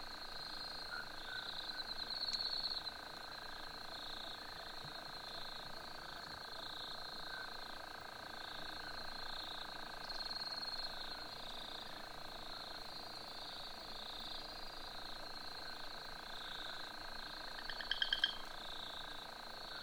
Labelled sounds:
Rufous-cheeked Nightjar (Caprimulgus rufigena)
- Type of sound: call